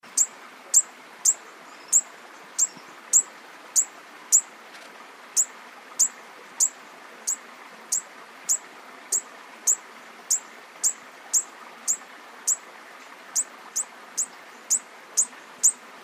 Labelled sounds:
Green-crowned Plovercrest (Stephanoxis lalandi)
- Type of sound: song
- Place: Itatiaia National Park - Agulhas Negras road, Brazil
- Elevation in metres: 2200
- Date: 2016-08-30 11:00